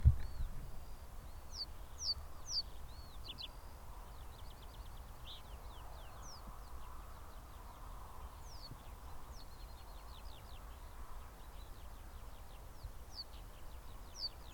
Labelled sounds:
Common Reed Bunting (Emberiza schoeniclus)
- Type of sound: alarm call, call, song
- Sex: male
- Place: Great Britain (near Southill), Central Bedfordshire, England, United Kingdom
- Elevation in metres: 40
- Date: 2020-04-27 12:00
- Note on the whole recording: Song, call and a buzzing note between two males, maybe an anxiety call?